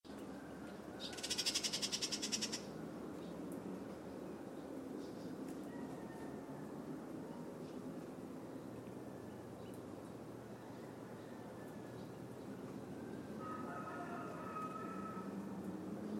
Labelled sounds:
Streak-backed Oriole (Icterus pustulatus)
- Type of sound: alarm call, call
- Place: Santa María Ahuacatitlán, Cuernavaca, Morelos, Mexico
- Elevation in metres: 2000
- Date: 2015-09-13 07:20
- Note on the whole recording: Two hidden birds in a flowering Crotalaria agatiflora shrub. Approximate height from ground: 5 m Suburban neighborhood near pine-oak forest. Cloudy weather